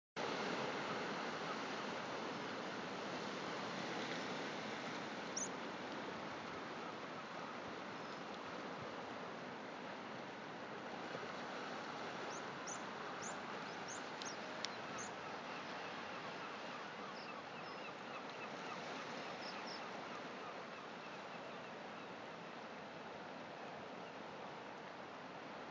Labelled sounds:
European Rock Pipit (Anthus petrosus)
- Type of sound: call
- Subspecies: petrosus
- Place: Duff House (near Banff), Aberdeenshire, Scotland, United Kingdom
- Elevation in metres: 30
- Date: 2019-02-13 09:56
- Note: Unmodified recording of bird calling as it moved along the shore